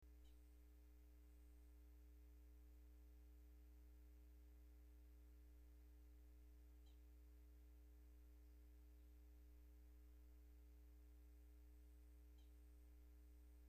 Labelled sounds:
Kinglet Manakin (Machaeropterus regulus)
- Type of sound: song
- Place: Serra do Capitão, Itacaré, Bahia, Brazil
- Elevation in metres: 100
- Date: 2008-03-18 10:42
- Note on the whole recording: Singing from exposed perch only 3 meters away